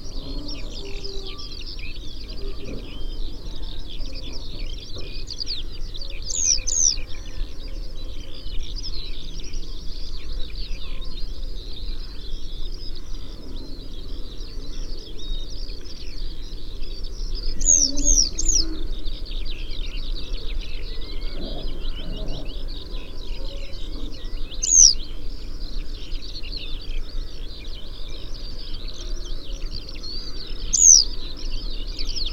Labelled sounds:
Western Yellow Wagtail (Motacilla flava)
- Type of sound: call